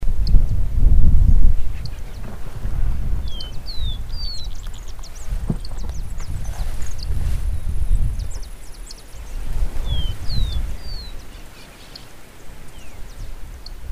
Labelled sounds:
Tawny-bellied Seedeater (Sporophila hypoxantha)
- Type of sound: song
- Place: Estancia La Elena, Ruta 62 y arroyo Saladillo, 25 km al W de Cayasta, departamento Garay, Santa Fe, Argentina
- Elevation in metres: 50
- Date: 2012-02-02
- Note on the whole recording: Individual 1